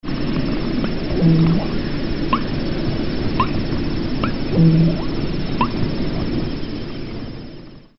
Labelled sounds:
Pinnated Bittern (Botaurus pinnatus)
- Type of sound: song
- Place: San Javier, Santa Fe, Argentina
- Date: 2006-12-15